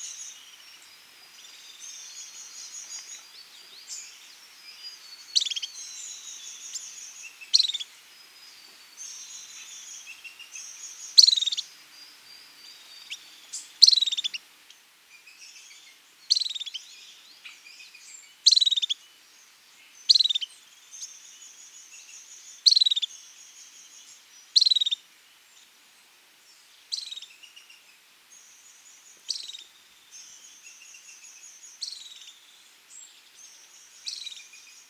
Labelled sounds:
Mottle-cheeked Tyrannulet (Phylloscartes ventralis)
- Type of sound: song